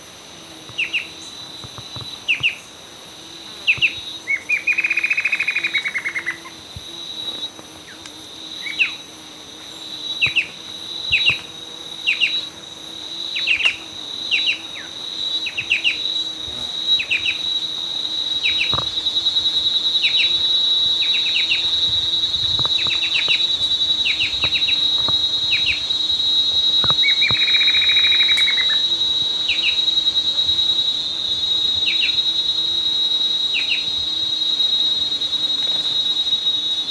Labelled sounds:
Ash-throated Antwren (Herpsilochmus parkeri)
- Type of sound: call, song
- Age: adult
- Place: Quebrada Mishquiyacu, Moyobamba, San Martin, Peru
- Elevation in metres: 1100
- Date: 2013-08-08 12:00